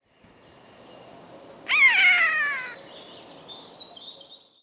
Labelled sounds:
Eurasian Jay (Garrulus glandarius)
- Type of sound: flight call, imitation, mimicry/imitation
- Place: Gmina Kobiór (near Świerczyniec), Pszczyna County, Śląskie, Poland
- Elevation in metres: 260
- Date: 2021-05-23 07:50